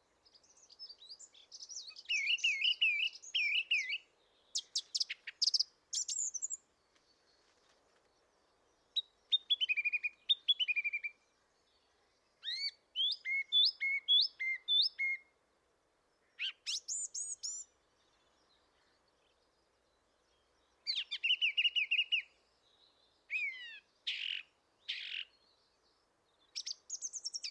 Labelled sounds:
Song Thrush (Turdus philomelos)